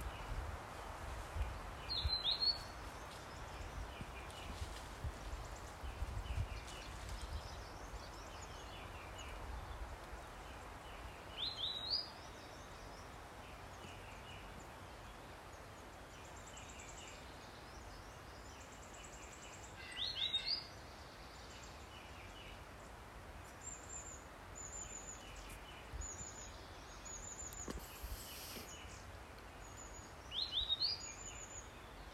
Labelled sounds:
Grey-headed Canary-flycatcher (Culicicapa ceylonensis)
- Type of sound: song